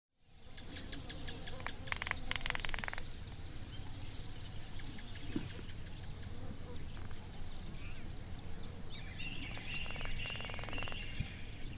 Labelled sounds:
Flappet Lark (Mirafra rufocinnamomea)
- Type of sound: wingnoise
- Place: Mole National Park, Ghana
- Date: 2022-03-18 09:00